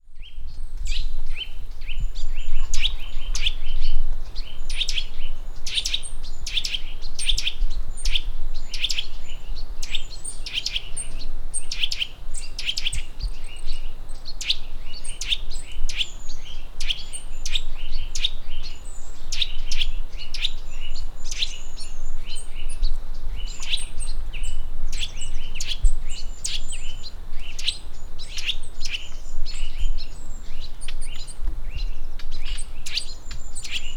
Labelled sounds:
Eurasian Nuthatch (Sitta europaea)
- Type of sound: call
- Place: Coudols, France
- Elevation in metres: 500
- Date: 2012-08-10
- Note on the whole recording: Coudols, near little village of 'Vabrette' (Aveyron)